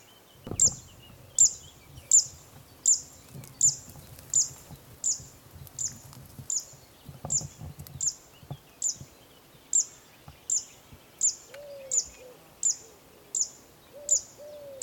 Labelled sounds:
Zitting Cisticola (Cisticola juncidis)
- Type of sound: song
- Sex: male
- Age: adult
- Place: La Selle-Craonnaise, Mayenne, Pays de la Loire, France
- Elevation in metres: 50
- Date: 2021-07-09 17:00